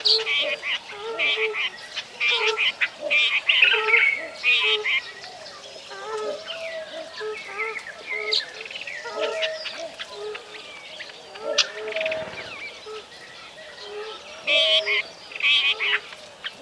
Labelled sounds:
Southern Fiscal (Lanius collaris)
- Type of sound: call
- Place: Emthanjeni Local Municipality, Bo-Karoo, Northern Cape, South Africa
- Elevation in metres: 1300
- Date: 2020-10-19 06:00